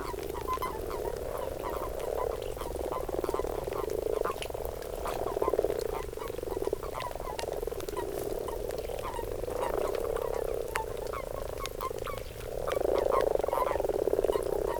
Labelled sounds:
Common Frog (Rana temporaria)
- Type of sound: advertisement call